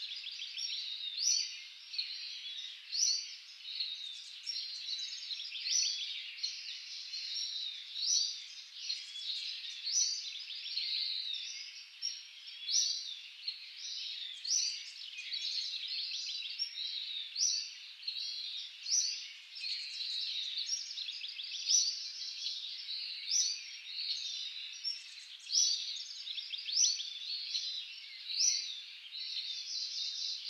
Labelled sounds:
Cordilleran Flycatcher (Empidonax occidentalis)
- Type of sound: dawn song